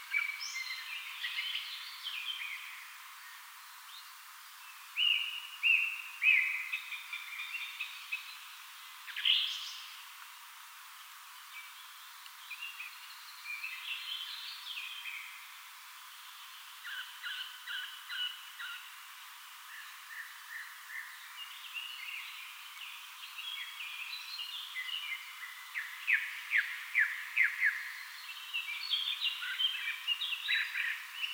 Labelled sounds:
Song Thrush (Turdus philomelos)